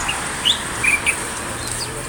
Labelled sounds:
Common Bulbul (Pycnonotus barbatus)
- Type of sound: call
- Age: adult
- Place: Grand Popo, Grand-Popo, Mono Department, Benin
- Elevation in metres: 10
- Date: 2024-01-12 10:09
- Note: Sound recording was normalised and a High pass filter (250Hz) was applied